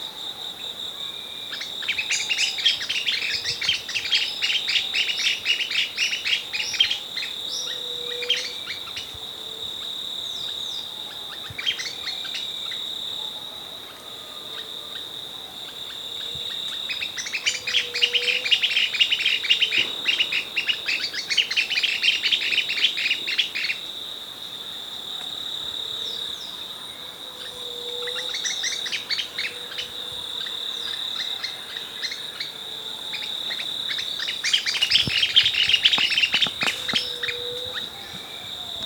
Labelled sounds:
Yellow Tyrannulet (Capsiempis flaveola)
- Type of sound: duet, song
- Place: Quebrada Upaquihua, Peru
- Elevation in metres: 420
- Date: 2013-08-09 09:00
- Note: editing some old recordings. I have no notes about this recording, and no memory. It sounds like a duet of Yellow Tyrannulet, a species I don't remember having seen there. Any help with the id would be welcome!